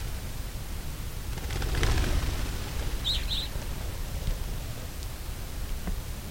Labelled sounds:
Grey-crowned Rosy Finch (Leucosticte tephrocotis)
- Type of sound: call
- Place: Babb, Glacier County, Montana, United States
- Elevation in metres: 1600
- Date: 2017-10-27 16:58